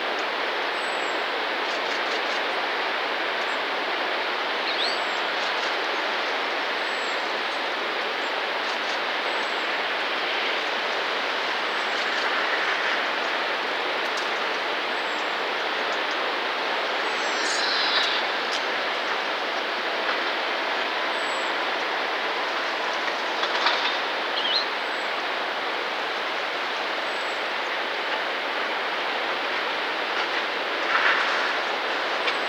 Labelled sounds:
Common Rosefinch (Carpodacus erythrinus)
- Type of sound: call